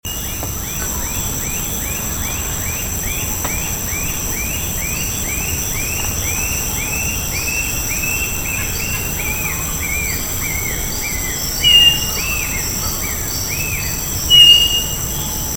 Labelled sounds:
Black-breasted Puffbird (Notharchus pectoralis)
- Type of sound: song
- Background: Stripe-throated Wren (whistle)
- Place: Humedal del Yalare, Esmeraldas, Ecuador
- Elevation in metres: 50
- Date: 2008-06-04 9:00
- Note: The high whistle is probably Stripe-throated Wren